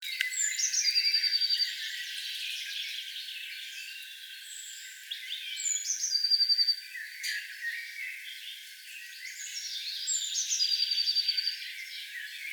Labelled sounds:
Eurasian Blue Tit (Cyanistes caeruleus)
- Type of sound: song
- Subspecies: orientalis
- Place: Cheboksary, gorod Cheboksary, Республика Чувашская - Чувашия, Russian Federation
- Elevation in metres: 190
- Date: 2016-05-14 10:00